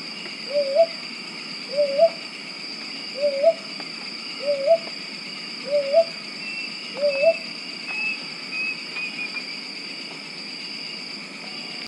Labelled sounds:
Brown Hawk-Owl (Ninox scutulata)
- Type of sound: call